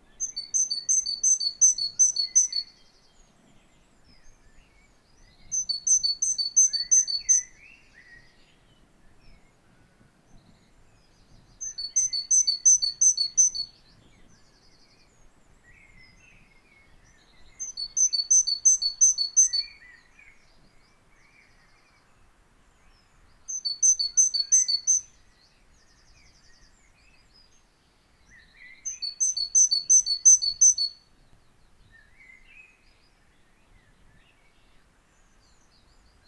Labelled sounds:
Great Tit (Parus major)
- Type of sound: song